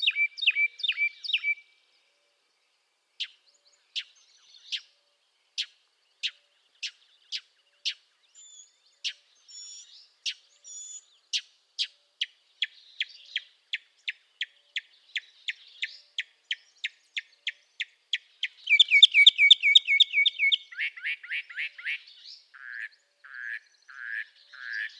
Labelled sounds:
Northern Mockingbird (Mimus polyglottos)